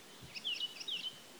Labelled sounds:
Woodlark (Lullula arborea)
- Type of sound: call, flight call
- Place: Piusa, Võru Parish, Põlva maakond, Estonia
- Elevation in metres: 70
- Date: 2018-05-27 09:30
- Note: Saw the lark flying above that area and calling this with about 2-7 seconds in-between Seemed to be staying there. Area: Sand-mining area with pine-woods and broad-leaved trees around